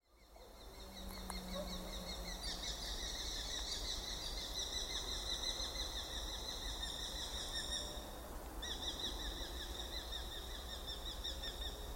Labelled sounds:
Common Kestrel (Falco tinnunculus)
- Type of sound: flight call
- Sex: female, male
- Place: Margem do Rio Minho, Vila Nova de Cerveira, Viana do Castelo, Portugal
- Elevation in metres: 0
- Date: 2020-08-22 18:16